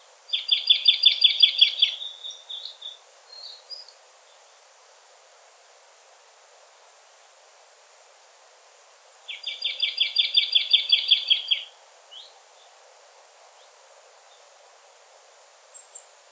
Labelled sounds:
Red Crossbill (Loxia curvirostra)
- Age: adult
- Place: Zwiggelte, Midden-Drenthe, Drenthe, Netherlands
- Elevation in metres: 16
- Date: 2021-07-30 12:30
- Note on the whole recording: • Recording was modified with highpass filter (>500Hz) to reduce the noise of wind in the trees. This is well below the bird's sound spectrum. • bird in top of Picea abies